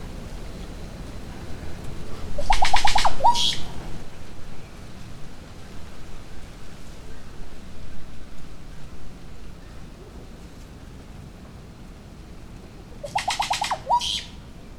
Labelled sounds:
Dusky-green Oropendola (Psarocolius atrovirens)
- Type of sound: song